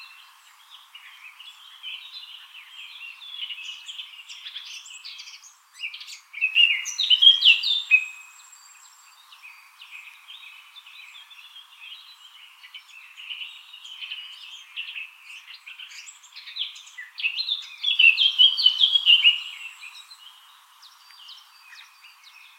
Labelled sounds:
Eurasian Blackcap (Sylvia atricapilla)
- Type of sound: song